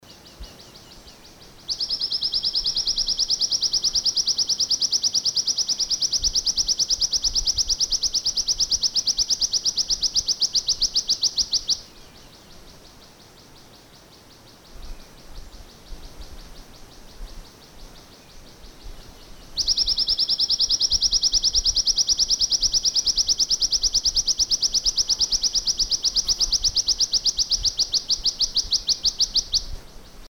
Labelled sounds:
Chinese Leaf Warbler (Phylloscopus yunnanensis)
- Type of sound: song
- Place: Wuling Shan Nature Reserve, Hebei Province, China
- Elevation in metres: 1550
- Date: 2011-06-01 07:52
- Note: This song and XC80654 by same bird